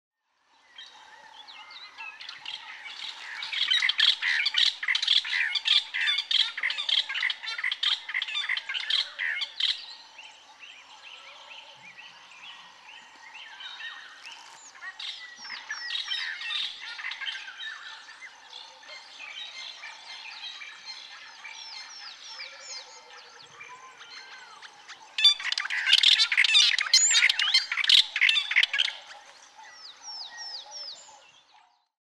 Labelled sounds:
Fork-tailed Drongo (Dicrurus adsimilis)
- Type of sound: call
- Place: Mkushi farm region, Central province, Zambia
- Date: 2019-09-15 07:00